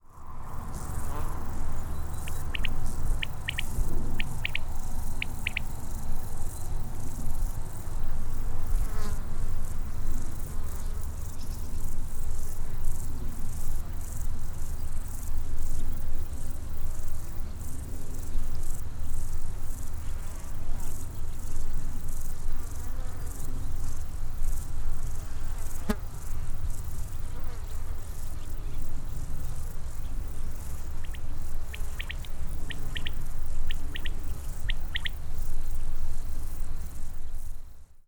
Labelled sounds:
Common Quail (Coturnix coturnix)
- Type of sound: song
- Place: Ayssènes (le Dézérac), France
- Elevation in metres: 800
- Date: 2012-08-09